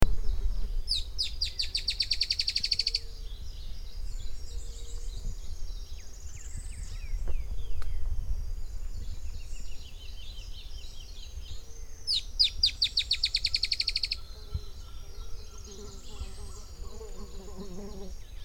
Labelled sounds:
Dusky-tailed Antbird (Drymophila malura)
- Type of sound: song
- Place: Forestal Belga (Cruce Caballero), San Pedro, Misiones, Argentina
- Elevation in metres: 420
- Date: 2019-10-19 10:00
- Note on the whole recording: BLL533-56 "AVES ARGENTINAS/AOP Inventario Fauna"